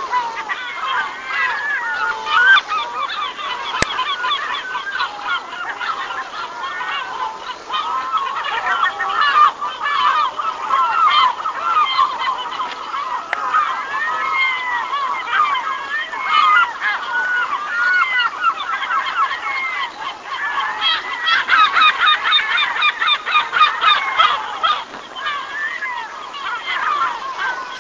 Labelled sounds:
Yellow-legged Gull (Larus michahellis)
- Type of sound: song